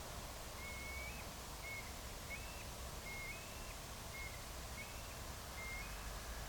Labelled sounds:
Eurasian Stone-curlew (Burhinus oedicnemus)
- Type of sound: flight call
- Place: Arrondissement de Poitiers (near Liniers), Vienne, Nouvelle-Aquitaine, France
- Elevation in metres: 130
- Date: 2022-03-01 04:30